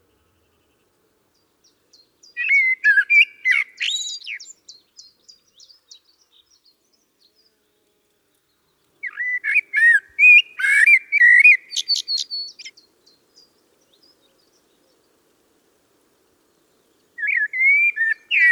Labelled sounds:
Common Blackbird (Turdus merula)
- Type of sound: song